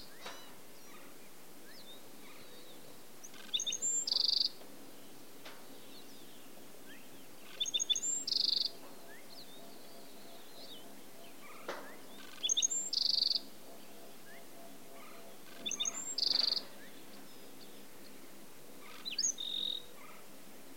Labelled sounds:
Black-throated Sparrow (Amphispiza bilineata)
- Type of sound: song